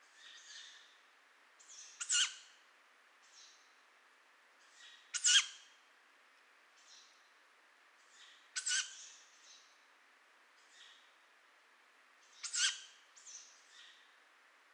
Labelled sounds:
Tawny Owl (Strix aluco)
- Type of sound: begging call